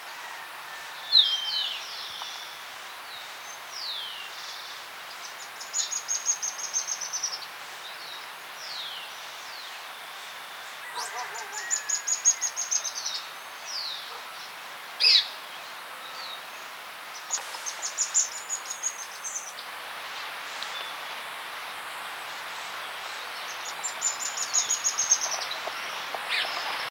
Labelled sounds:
Ash-browed Spinetail (Cranioleuca curtata)
- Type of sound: song